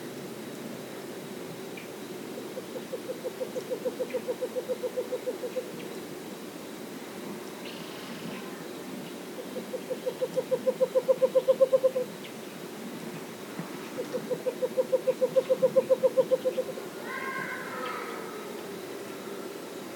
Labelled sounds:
Western Screech Owl (Megascops kennicottii)
- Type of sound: call, song
- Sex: female, male
- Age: adult
- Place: Rubio Canyon, Altadena, San Gabriel Mountains, Los Angeles County, California, United States
- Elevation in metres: 550
- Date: 2020-03-31 19:23
- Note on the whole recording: Lengthy, monotonous, male courtship calls. Occasional female bouncing ball calls. Recorded at dusk in a deep canyon with canyon live oak, California Bay, bigleaf maple, and chaparral. Only about 100 meters from some houses with occasional human voices. Equipment: Sony PCM-M10, Sennheiser ME62, and a Telinga 22 inch parabola hand-held. Edits: trimmed and normalized to -3 dB